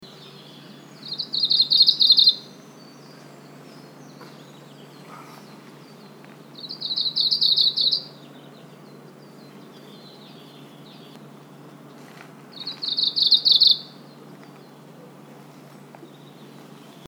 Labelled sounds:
Japanese Leaf Warbler (Phylloscopus xanthodryas)
- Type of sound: song
- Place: Mt Fuji, near Fifth Station, Yamanashi Prefecture, Japan
- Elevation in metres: 2300
- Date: 2013-06-27 08:38